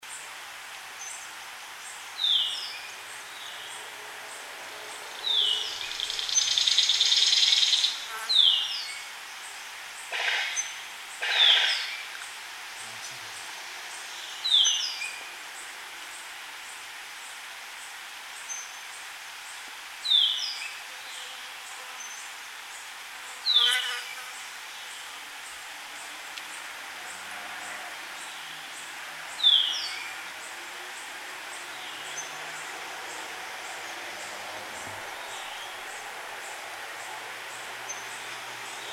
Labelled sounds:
King of Saxony Bird-of-paradise (Pteridophora alberti)
- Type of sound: song
- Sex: male
- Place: Kumul Lodge trail, Papua New Guinea
- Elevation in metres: 2800
- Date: 2007-07-03 11:20
- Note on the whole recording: Unknown other birds in back- and foreground